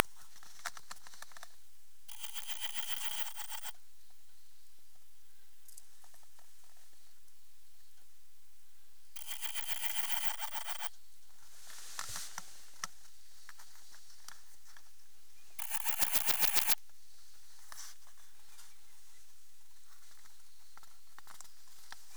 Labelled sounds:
Chelmos Greek Bush-cricket (Parnassiana chelmos)
- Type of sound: calling song
- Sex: male
- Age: adult
- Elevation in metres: 2000
- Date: 2011-08-10
- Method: studio recording
- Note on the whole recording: original filename: PACH1101.wav, original species name: P. c. chelmos, or CH7431-2,7467-71; Dateireihenfolge 01,02,03.04,k1; Tier in großem Drosophilaglas, Mikro darüber; nachts